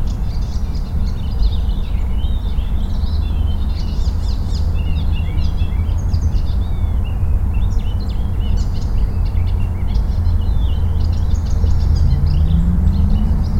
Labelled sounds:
Icterine Warbler (Hippolais icterina)
- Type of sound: song